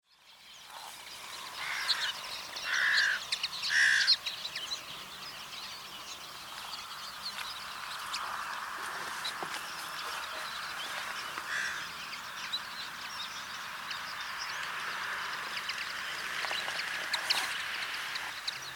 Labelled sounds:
Common Linnet (Linaria cannabina)
- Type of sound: call
- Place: Chaam, Alphen-Chaam, Noord-Brabant, Netherlands
- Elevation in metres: 10
- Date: 2019-08-18 14:00